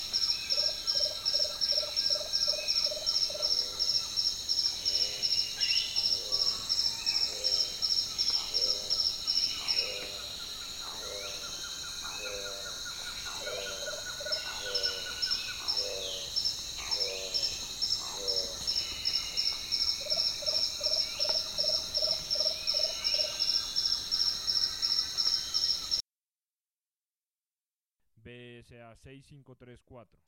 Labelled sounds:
Golden-collared Toucanet (Selenidera reinwardtii)
- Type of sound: song
- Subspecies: reinwardtii
- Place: PNN Chiribiquete, Solano, Caquetá, Colombia
- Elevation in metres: 350
- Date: 2001-02-01